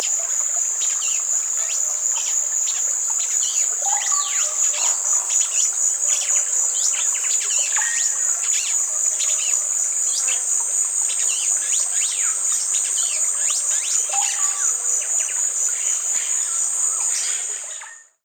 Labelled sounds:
Silver-beaked Tanager (Ramphocelus carbo)
- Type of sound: song
- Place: Reserva Natural Palmarí, Rio Javarí, AM, Brazil
- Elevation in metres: 80
- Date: 2018-09-24 16:30